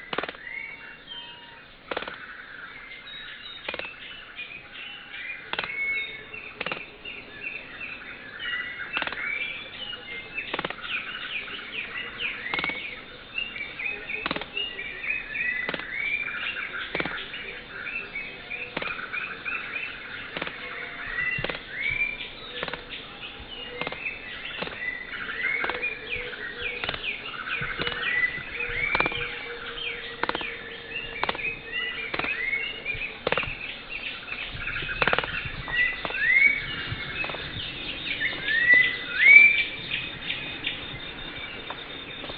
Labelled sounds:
Tanzanian Illadopsis (Illadopsis distans)